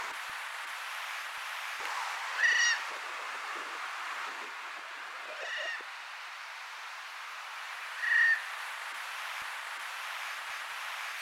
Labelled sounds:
Grey Gull (Leucophaeus modestus)
- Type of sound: call
- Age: adult
- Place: Avenida Espana (near Valparaíso), Valparaiso, Valparaíso, Chile
- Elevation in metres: 10
- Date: 2023-11-06 10:30
- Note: Several calls from single adult feeding on beach near surf